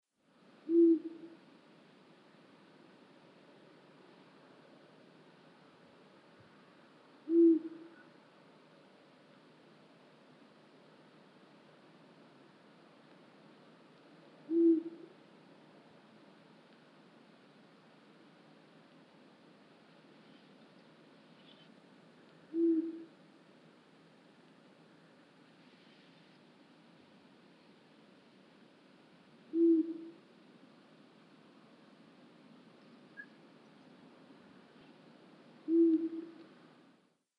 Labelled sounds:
Eurasian Eagle-Owl (Bubo bubo)
- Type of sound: song
- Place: Uppsala dump, Sweden
- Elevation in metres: 50
- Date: 2010-03-22 18:15